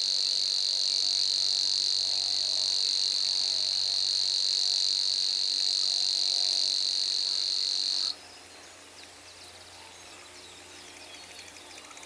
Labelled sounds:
Savi's Warbler (Locustella luscinioides)